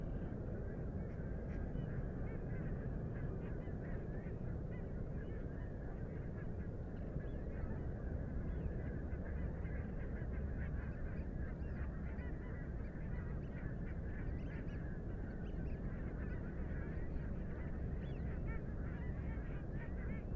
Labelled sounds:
Pink-footed Goose (Anser brachyrhynchus)
- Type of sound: call, flight call
- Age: adult
- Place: Budle Bay, Northumberland, England, United Kingdom
- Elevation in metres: 0
- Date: 2019-11-06 07:41
- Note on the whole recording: Pink-footed geese call ... not filtered ... parabolic ... background noise ... birds leaving roost